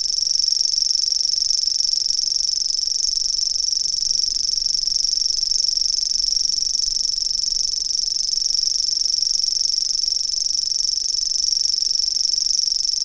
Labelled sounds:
Common Grasshopper Warbler (Locustella naevia)
- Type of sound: song